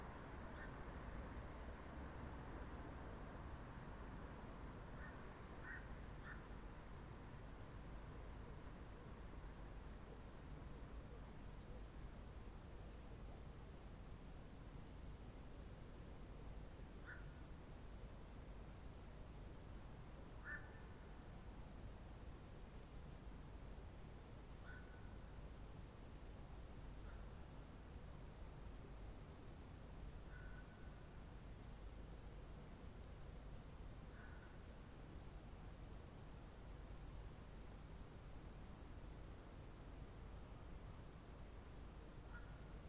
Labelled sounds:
Black-crowned Night Heron (Nycticorax nycticorax)
- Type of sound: nocturnal flight call
- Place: Ferrol (cerca de Narón), A Coruña, Galicia, Spain
- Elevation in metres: 10
- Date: 2021-06-05 03:30